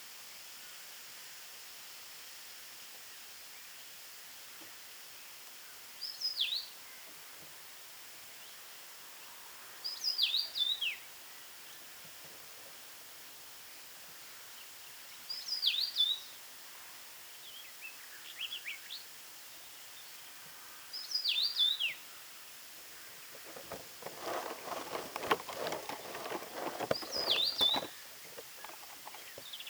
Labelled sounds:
Common Rosefinch (Carpodacus erythrinus)
- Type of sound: song